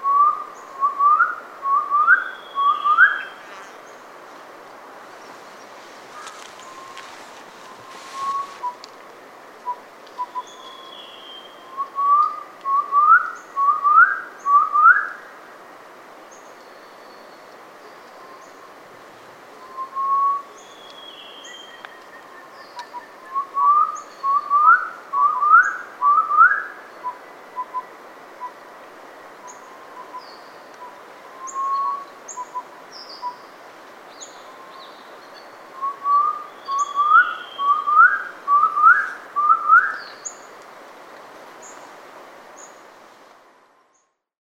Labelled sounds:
Hill Partridge (Arborophila torqueola)
- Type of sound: song